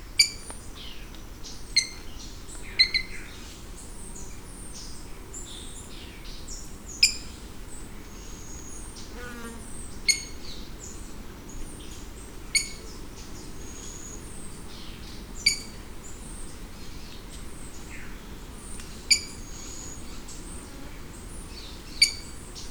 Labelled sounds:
White-bellied Tody-Tyrant (Hemitriccus griseipectus)
- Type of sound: call